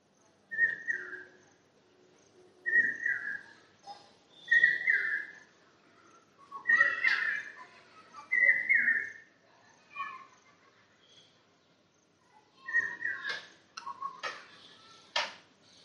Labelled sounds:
Common Hawk-Cuckoo (Hierococcyx varius)